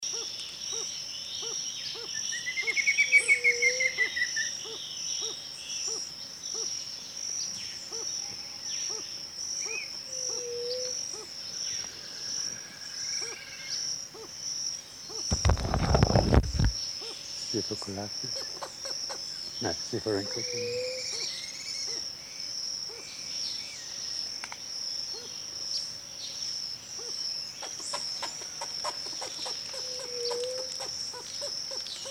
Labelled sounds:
Cocoa Woodcreeper (Xiphorhynchus susurrans)
- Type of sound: song
- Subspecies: nana
- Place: Magdalena: San Lorenzo ridge, Sierra Nevada de Santa Marta, Colombia
- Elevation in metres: 1200
- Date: 2007-02-25 06:35